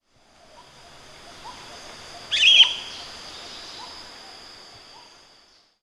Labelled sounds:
Large Cuckooshrike (Coracina macei)
- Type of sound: flight call
- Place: Entrance Road, Sakaerat Environmental Research Station, Thailand
- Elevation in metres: 360
- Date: 2014-07-02 17:00